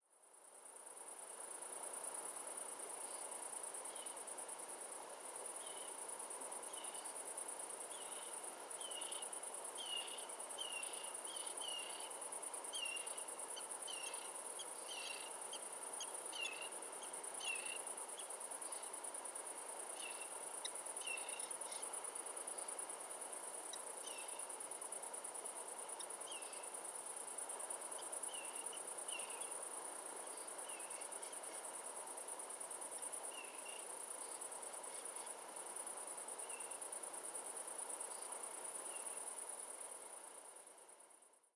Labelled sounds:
Arctic Tern (Sterna paradisaea)
- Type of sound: nocturnal flight call
- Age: juvenile
- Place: Landsort, Nynäshamn Municipality, Stockholms län, Sweden
- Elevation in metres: 10
- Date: 2022-08-28 00:30